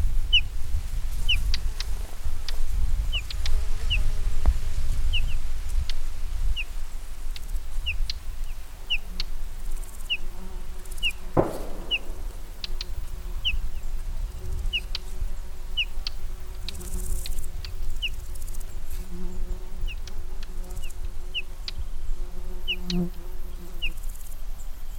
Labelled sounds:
Whinchat (Saxicola rubetra)
- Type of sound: alarm call